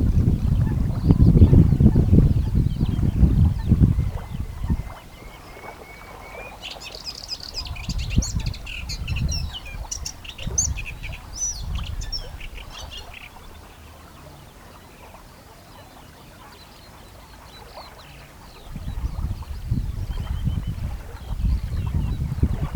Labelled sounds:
Moustached Warbler (Acrocephalus melanopogon)
- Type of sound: song